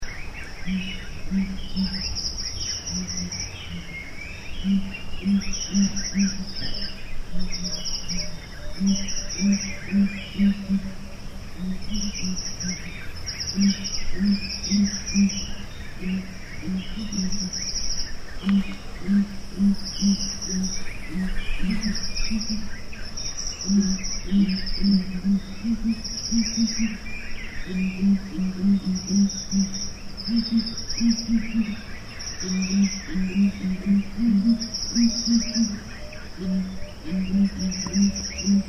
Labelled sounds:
Southern Ground Hornbill (Bucorvus leadbeateri)
- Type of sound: call
- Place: South Luangwa National Park Home, Zambia
- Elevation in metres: 510
- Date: 2007-02-09 05:30